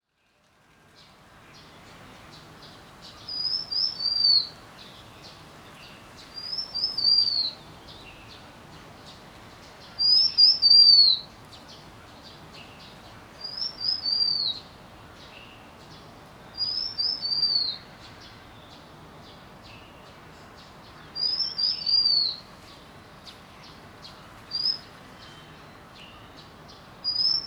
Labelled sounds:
Blue-winged Minla (Actinodura cyanouroptera)
- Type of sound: song
- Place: Kunming Botanical Garden, Kunming, Yunnan, China
- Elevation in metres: 1900
- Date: 2023-07-12 09:34